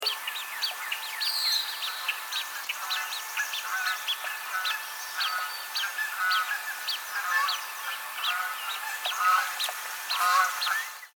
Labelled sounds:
Blue-winged Teal (Spatula discors)
- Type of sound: call
- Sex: male
- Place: Powderhorn Park, Minneapolis, Hennepin, Minnesota, United States
- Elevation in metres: 250
- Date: 2012-05-06 08:30
- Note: soft 'peeping' from a group of 5 birds that were uncomfortable with my presence and were slowly swimming away